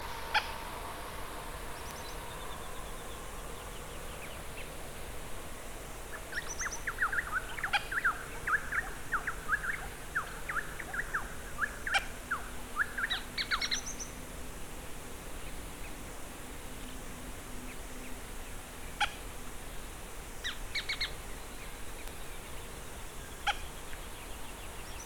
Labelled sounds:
Bicolored Hawk (Accipiter bicolor)
- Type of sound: call
- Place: Quibor - Sanare road, Lara, Venezuela
- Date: 2000-07-22 08:00
- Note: ID certainty 100%. (Archiv. tape 111 side A track 19 seq. A)